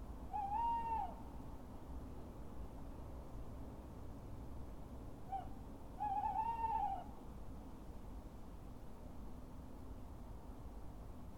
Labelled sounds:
Tawny Owl (Strix aluco)